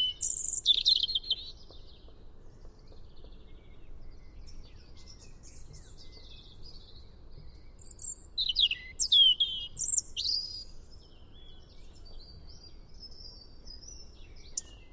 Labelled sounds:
European Robin (Erithacus rubecula)
- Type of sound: song